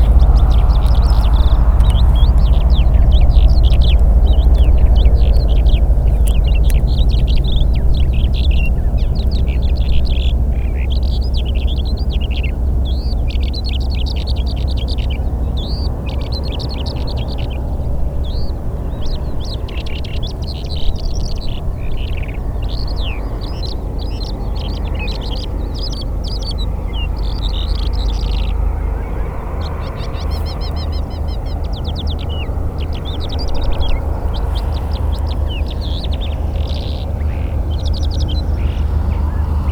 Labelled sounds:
Calandra Lark (Melanocorypha calandra)
- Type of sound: song